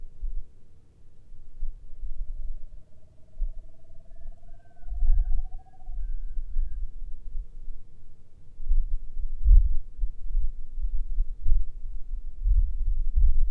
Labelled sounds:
Undulated Antpitta (Grallaria squamigera)
- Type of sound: call, song
- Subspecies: squamigera
- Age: adult
- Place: bosque comuna Tola Chica, cerro Ilaló, prov. Pichincha, Ecuador
- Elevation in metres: 3100
- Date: 2016-11-25 07:00
- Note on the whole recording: natural songs after dawn